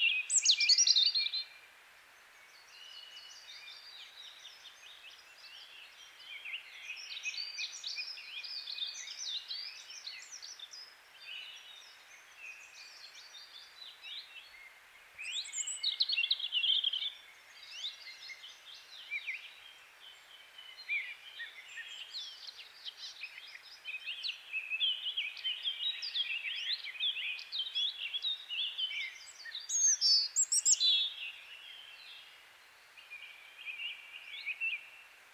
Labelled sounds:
European Robin (Erithacus rubecula)
- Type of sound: song